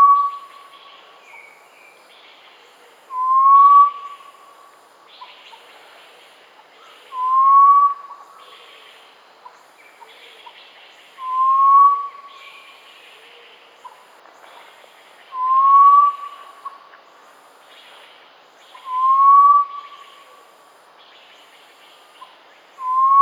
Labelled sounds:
Hill Partridge (Arborophila torqueola)
- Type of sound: song